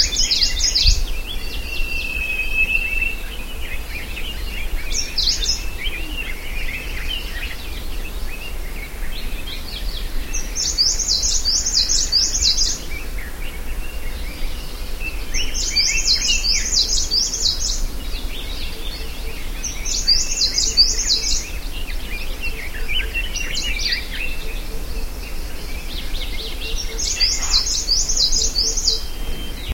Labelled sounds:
Hartert's Leaf Warbler (Phylloscopus goodsoni)
- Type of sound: song